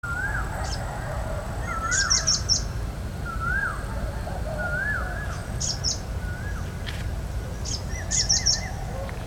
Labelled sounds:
Grey-breasted Prinia (Prinia hodgsonii)
- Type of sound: call
- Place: Tambon Nong Kae, Amphoe Hua Hin, Chang Wat Prachuap Khiri Khan, Thailand
- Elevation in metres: 40
- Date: 2016-01-30 08:30